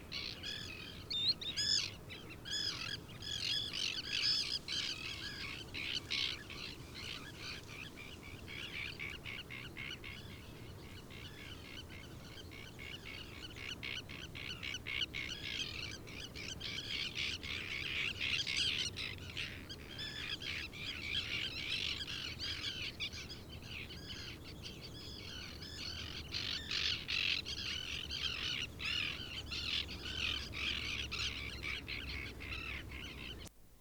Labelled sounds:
Common Tern (Sterna hirundo)
- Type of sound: call